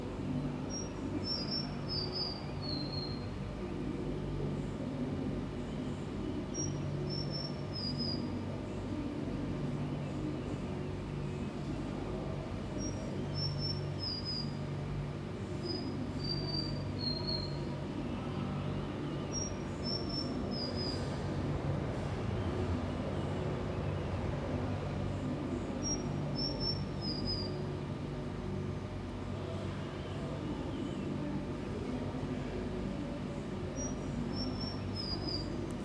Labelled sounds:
Large-billed Leaf Warbler (Phylloscopus magnirostris)
- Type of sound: song
- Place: Wawu Shan (summit), Sichuan, China
- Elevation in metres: 1700
- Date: 2022-06-08 9:33